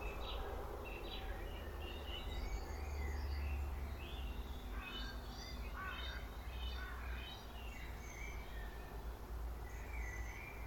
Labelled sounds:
Song Thrush (Turdus philomelos)
- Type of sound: song